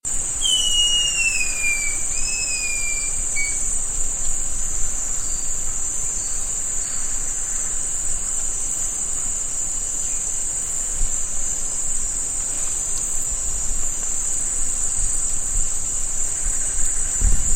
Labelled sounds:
Cinereous Mourner (Laniocera hypopyrra)
- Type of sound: call
- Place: Urucará, Brazil